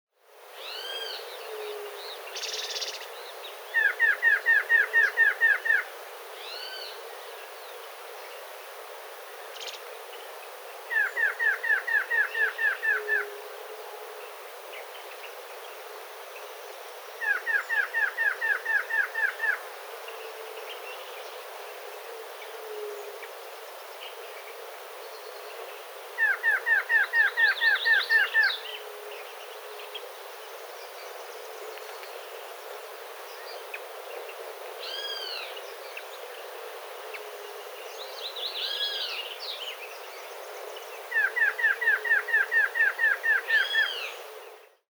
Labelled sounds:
Variable Antshrike (Thamnophilus caerulescens)
- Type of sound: song
- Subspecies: gilvigaster
- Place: Florida Department, Uruguay
- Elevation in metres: 80
- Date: 2016-10-31 10:00
- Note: The bird was singing from the crown of a small woodland patch along the forest's edge. Habitat: Espinilho parkland along gallery forest Editing: 0-400 Hz was deamplified and some popping sounds in the low frequencies were replaced, the recording was then normalised to 25% and a 0.9 second fade in/out was added